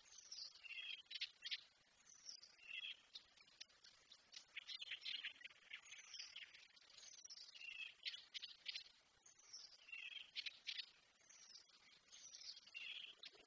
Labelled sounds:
Blyth's Reed Warbler (Acrocephalus dumetorum)
- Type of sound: song